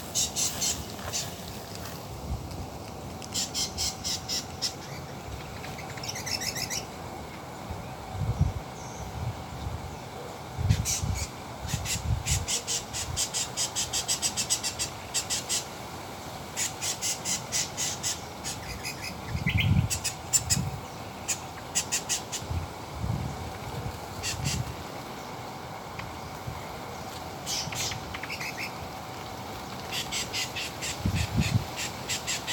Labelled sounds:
Brown Honeyeater (Lichmera indistincta)
- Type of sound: call
- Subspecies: indistincta
- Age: adult
- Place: Charles Darwin University, Darwin Municipality, Northern Territory, Australia
- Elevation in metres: 10
- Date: 2021-06-27 08:19
- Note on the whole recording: scolding calls from adult behaving aggressively towards a pair of White-gaped Honeyeaters that were feeding in the same tree as the Brown Honeyeater and its immature offspring